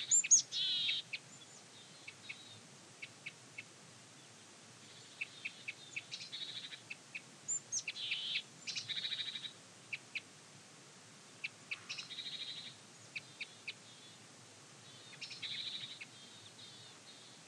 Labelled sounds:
Parrot Crossbill (Loxia pytyopsittacus)